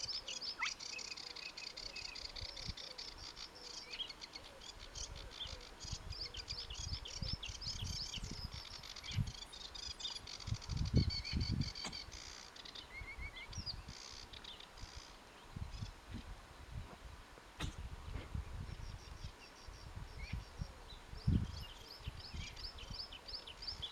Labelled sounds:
Bluethroat (Luscinia svecica)
- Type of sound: song